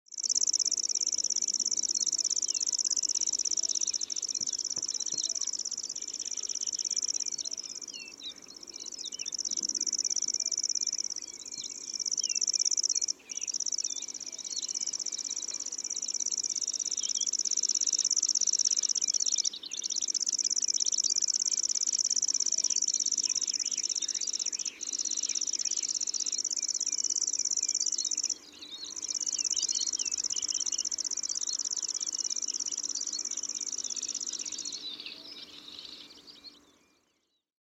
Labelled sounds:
Lanceolated Warbler (Locustella lanceolata)
- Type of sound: song
- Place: Kiritappu area, Hokkaido, Japan
- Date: 2015-06-02 17:00